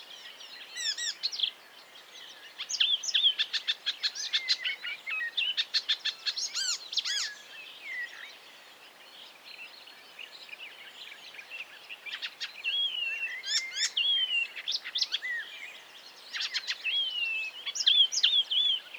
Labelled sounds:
Icterine Warbler (Hippolais icterina)
- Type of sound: song